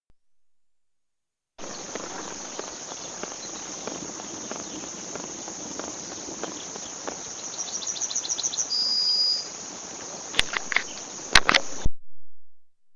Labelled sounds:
Yellowhammer (Emberiza citrinella)
- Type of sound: song
- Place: Feked, Mohács District, Baranya, Hungary
- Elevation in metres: 190
- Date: 2018-06-21 09:30
- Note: begins at 00:08